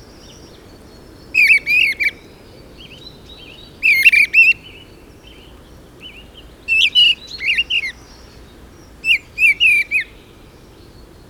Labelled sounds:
Mistle Thrush (Turdus viscivorus)
- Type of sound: song